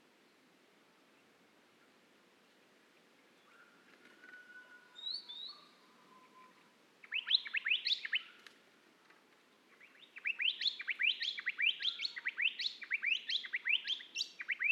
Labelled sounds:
White-plumed Honeyeater (Ptilotula penicillata)
- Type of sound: call, song
- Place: The Pilliga, New South Wales, Australia
- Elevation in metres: 320
- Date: 2020-06-27 10:30